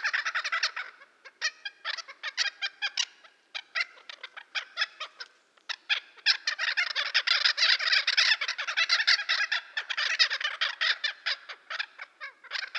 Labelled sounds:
Thick-billed Parrot (Rhynchopsitta pachyrhyncha)
- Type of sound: call